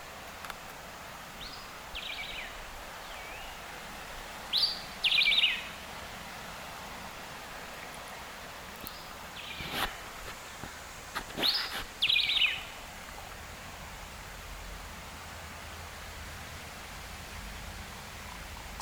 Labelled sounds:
Sombre Greenbul (Andropadus importunus)
- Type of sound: call